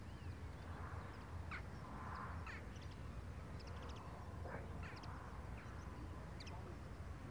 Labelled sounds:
Common Linnet (Linaria cannabina)
- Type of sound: flight call
- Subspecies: flavissima
- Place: Breskens, Sluis, Zeeland, Netherlands
- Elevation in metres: 10
- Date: 2016-04-03 09:54